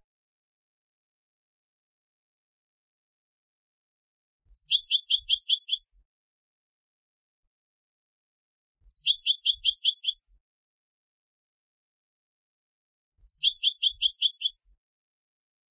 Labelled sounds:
European Goldfinch (Carduelis carduelis)
- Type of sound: song